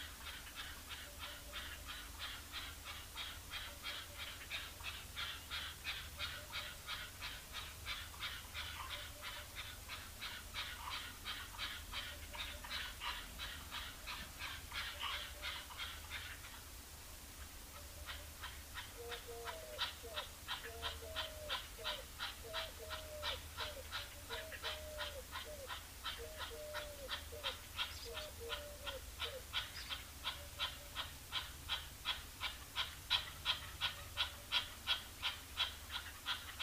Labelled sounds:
Red-legged Partridge (Alectoris rufa)
- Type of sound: call